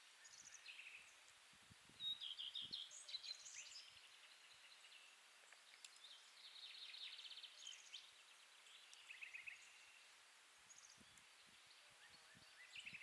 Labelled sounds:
Common Redstart (Phoenicurus phoenicurus)